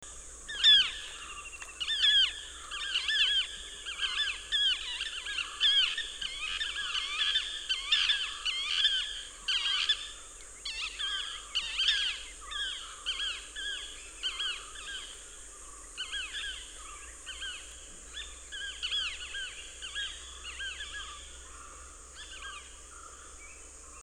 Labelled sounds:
River Tern (Sterna aurantia)
- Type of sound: call
- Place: Ernakulam, Kerala, India
- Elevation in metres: 40
- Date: 2019-02-12 10:30
- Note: A small group of birds flying over river